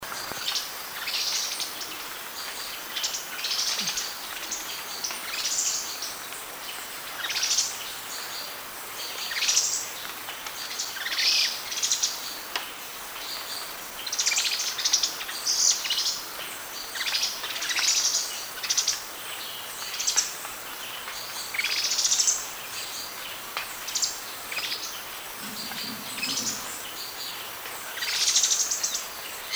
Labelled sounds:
Olive-green Tanager (Orthogonys chloricterus)
- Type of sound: call
- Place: Ubatuba, SP. Folha Seca, Brazil
- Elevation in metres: 10
- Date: 1999-02-28 09:10
- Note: humid forest - flock of 4-5 birds